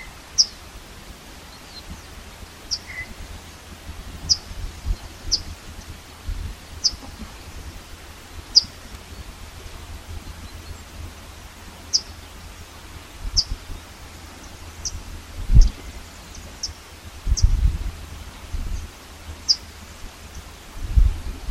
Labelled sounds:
Yellowhammer (Emberiza citrinella)
- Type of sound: call